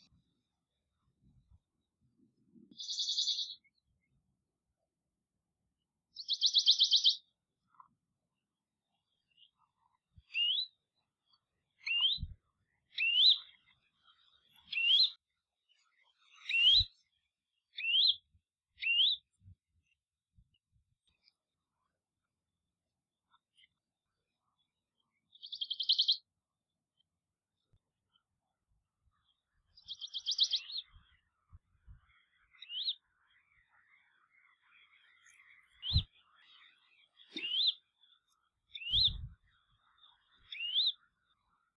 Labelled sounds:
Western Bonelli's Warbler (Phylloscopus bonelli)
- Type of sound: song